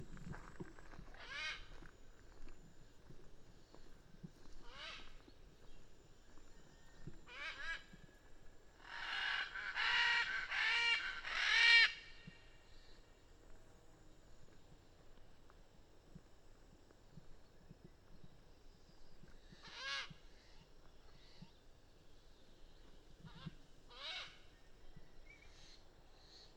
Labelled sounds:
Military Macaw (Ara militaris)
- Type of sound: call
- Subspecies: mexicanus
- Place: Concordia Municipality, Sinaloa, Mexico
- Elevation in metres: 2000
- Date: 2020-07-10 10:30